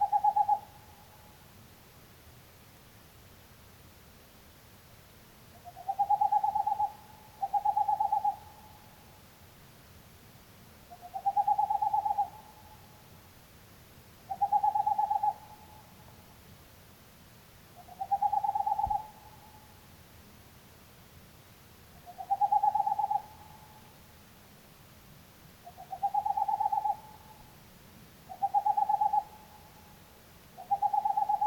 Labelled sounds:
Boreal Owl (Aegolius funereus)
- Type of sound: song